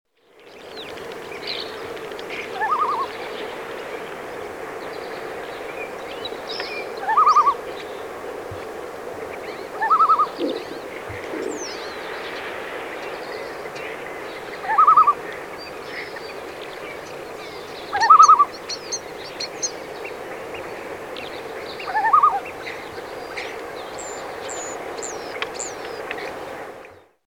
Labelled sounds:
Common Loon (Gavia immer)
- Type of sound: call
- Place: Skaw, Whalsay, Shetland, Scotland, United Kingdom
- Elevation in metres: 30
- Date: 2021-10-11 08:30